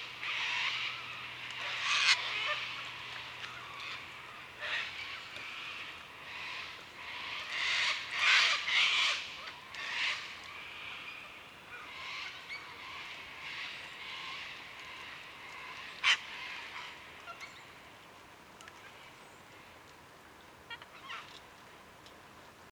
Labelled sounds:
Sulphur-crested Cockatoo (Cacatua galerita)